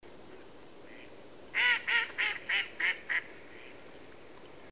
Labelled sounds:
Mallard (Anas platyrhynchos)
- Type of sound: call
- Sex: female
- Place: Papes ezers, Latvia
- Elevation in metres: 0
- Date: 2004-10-11 18:14